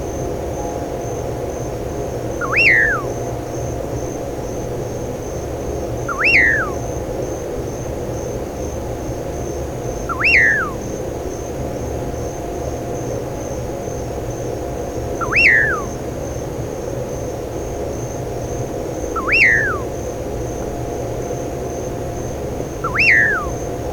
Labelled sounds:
Pauraque (Nyctidromus albicollis)
- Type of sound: song